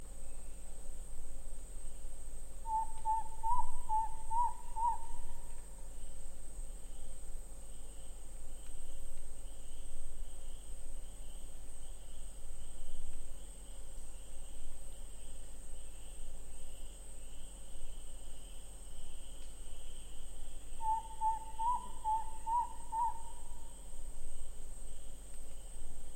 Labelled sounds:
Spotted Antpitta (Hylopezus macularius)
- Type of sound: call
- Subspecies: macularius
- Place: Iwokrama Resource Centre, Guyana
- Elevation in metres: 100
- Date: 2010-03-14 17:15